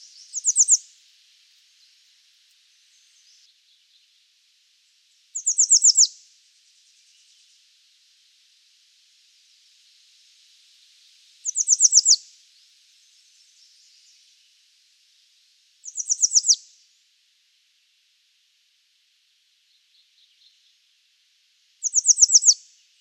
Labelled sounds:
American Redstart (Setophaga ruticilla)
- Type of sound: song